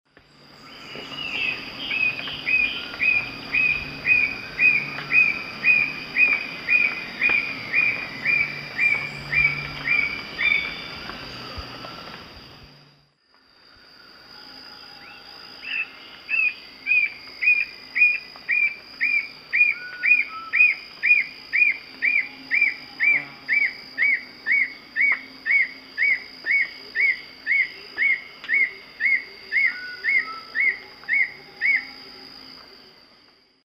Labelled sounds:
Brown Nunlet (Nonnula brunnea)
- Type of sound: song
- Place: Napo: Archidona, Ecuador
- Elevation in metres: 600
- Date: 1999-08-06
- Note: Moore et al. 2013: Bird Sounds of Ecuador DVD Before and after playback